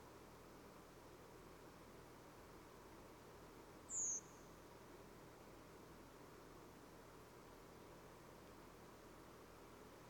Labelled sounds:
Redwing (Turdus iliacus)
- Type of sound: call, nocturnal flight call
- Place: La Hague, Manche, Normandie, France
- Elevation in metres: 80
- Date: 2021-10-23 02:00